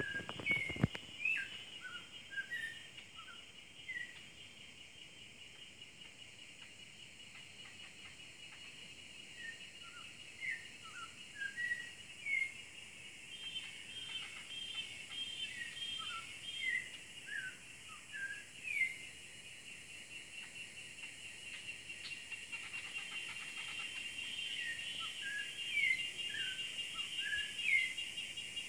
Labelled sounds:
Sooty Ant Tanager (Habia gutturalis)